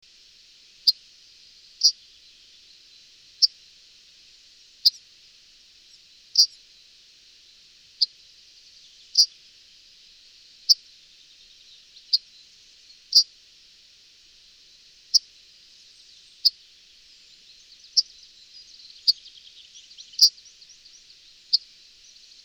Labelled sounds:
Yellowhammer (Emberiza citrinella)
- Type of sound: alarm call
- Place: Grimault, Yonne, Burgandy, France
- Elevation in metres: 190
- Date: 2006-04-04